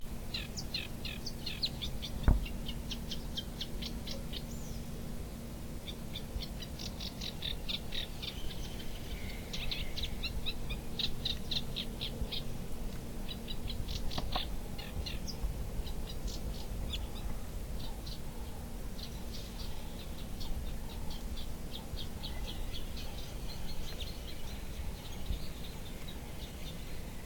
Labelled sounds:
African Reed Warbler (Acrocephalus baeticatus)
- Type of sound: call
- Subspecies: baeticatus
- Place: East Rand (near Springs), East Rand, Gauteng, South Africa
- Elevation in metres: 1600
- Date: 2009-09-27 07:40